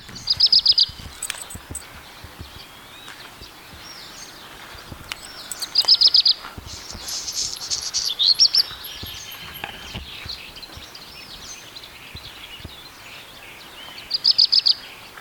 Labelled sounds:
Black Redstart (Phoenicurus ochruros)
- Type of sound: song
- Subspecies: gibraltariensis
- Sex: male
- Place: Turaŭ, Žytkavicki rajon, Homieĺskaja voblasć, Belarus
- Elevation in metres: 130
- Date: 2019-05-20 07:20
- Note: adult from Turov Area, coordinates are NOT the exact location! different bird that XC477445